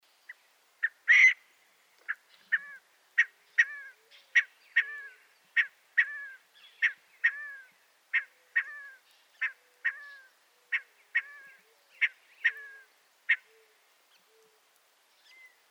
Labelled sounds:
Scaled Quail (Callipepla squamata)
- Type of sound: call, song
- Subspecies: pallida
- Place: Portal Road, Cochise County, Arizona, United States
- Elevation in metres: 1300
- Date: 2015-06-24 05:30